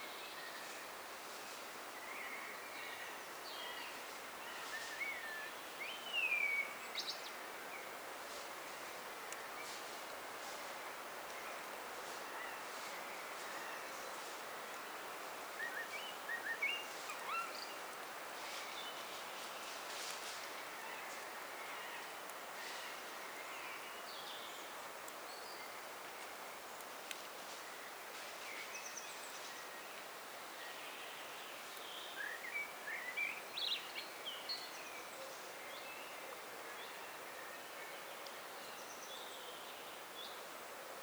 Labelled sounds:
Common Blackbird (Turdus merula)
- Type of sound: song